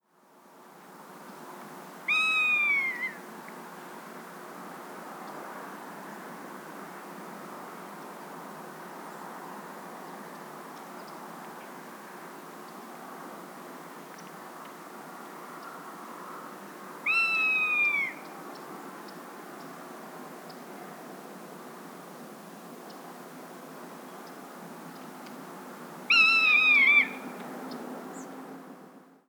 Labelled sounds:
Rough-legged Buzzard (Buteo lagopus)
- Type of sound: call
- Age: adult
- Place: Cambria, San Luis Obispo County, California, United States
- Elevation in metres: 40
- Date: 2021-12-12 16:22
- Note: Bird calling from top of tree, near campground. Noted last call, as it flew away, wavers. Bird found by Will Knowlton. (iXY Röde cardioid stereo mic, iphone 5s, Röde Rec app)